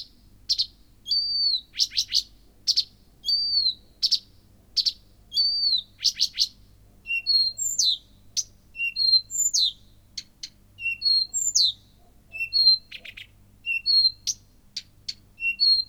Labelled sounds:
Blyth's Reed Warbler (Acrocephalus dumetorum)